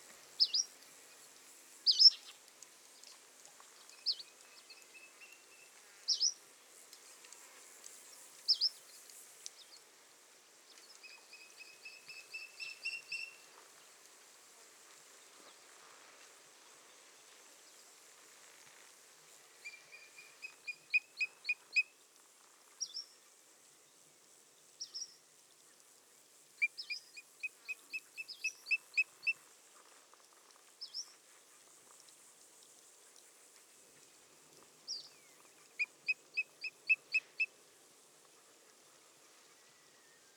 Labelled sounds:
Hume's Leaf Warbler (Phylloscopus humei)
- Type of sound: call